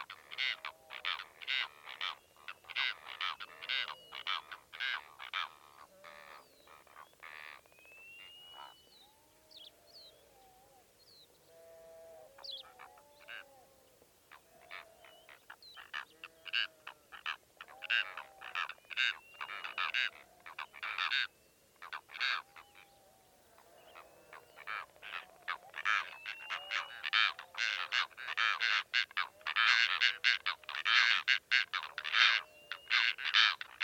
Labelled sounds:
Blue Korhaan (Eupodotis caerulescens)